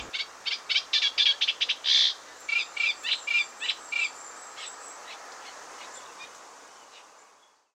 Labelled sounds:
Eurasian Reed Warbler (Acrocephalus scirpaceus)
- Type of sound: song
- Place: Caniçal de Lanhelas, Caminha, Viana do Castelo, Portugal
- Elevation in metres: 10
- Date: 2024-04-27 13:47